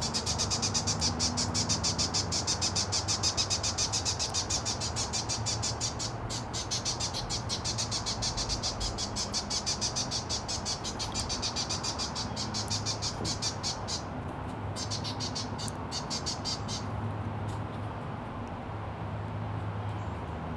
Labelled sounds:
White-eyed Vireo (Vireo griseus)
- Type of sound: alarm call